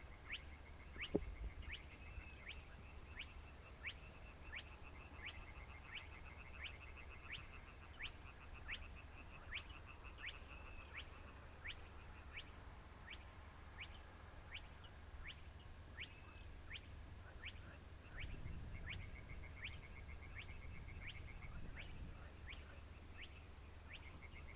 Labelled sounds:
Spotted Crake (Porzana porzana)
- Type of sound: song